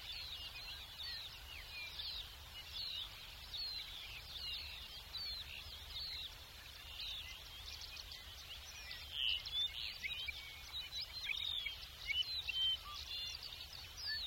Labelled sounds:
Dupont's Lark (Chersophilus duponti)
- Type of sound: song